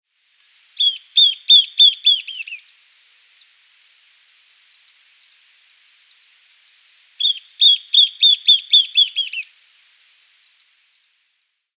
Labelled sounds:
Narrow-billed Woodcreeper (Lepidocolaptes angustirostris)
- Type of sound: song
- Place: PN Lihue Calel, La Pampa, Argentina
- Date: 1994-07-17